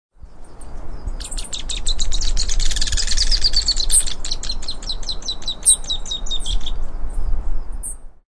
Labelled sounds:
Marcapata Spinetail (Cranioleuca marcapatae)
- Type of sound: song
- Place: Abra Malaga, Cusco, Peru
- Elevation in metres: 3300
- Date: 2010-09-15 10:10
- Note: Spontaneous song from a pair